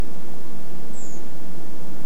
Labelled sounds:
Redwing (Turdus iliacus)
- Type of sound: nocturnal flight call
- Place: Beaumont-lès-Valence, Drôme, Auvergne-Rhône-Alpes, France
- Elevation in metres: 150
- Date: 2020-04-03 02:02